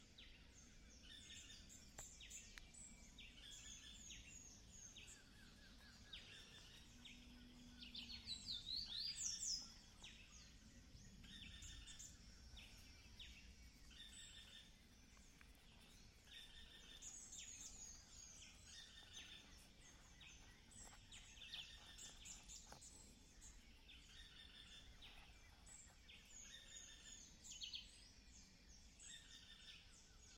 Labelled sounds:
White-eyed Foliage-gleaner (Automolus leucophthalmus)
- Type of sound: song
- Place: Águas da Prata, São Paulo, Brazil
- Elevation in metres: 1100
- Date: 2014-10-27 05:30